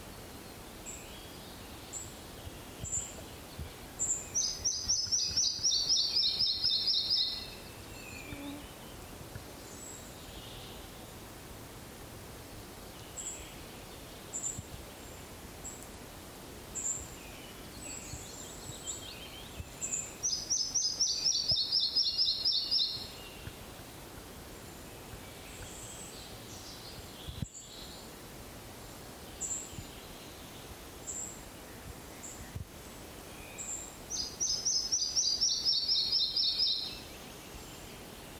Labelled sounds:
Red-breasted Flycatcher (Ficedula parva)
- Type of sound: song